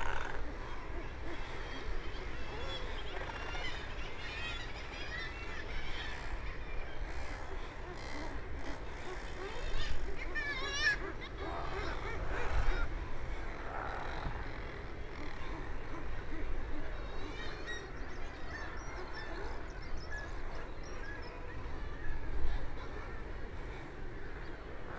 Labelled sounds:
Razorbill (Alca torda)
- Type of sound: call